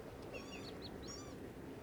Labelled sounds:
Northern Lapwing (Vanellus vanellus)
- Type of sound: call
- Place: Gmina Rydzyna (near Dąbcze), leszczyński, wielkopolskie, Poland
- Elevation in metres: 90
- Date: 2020-08-14 18:07